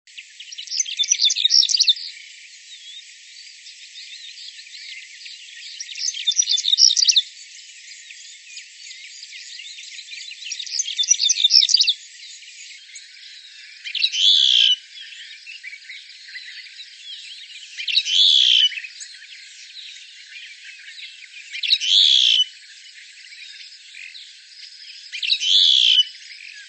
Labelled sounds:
Brown-rumped Bunting (Emberiza affinis)
- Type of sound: alarm call, song
- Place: Bugungu Airstrip, Murchinson Falls National Park, Uganda
- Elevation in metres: 800
- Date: 2011-07-12 08:20
- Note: Territorial song given from a 3 m tall bush in open northern woodland near Bugungu Airstrip, Murchinson Falls NP on the South bank of the Nile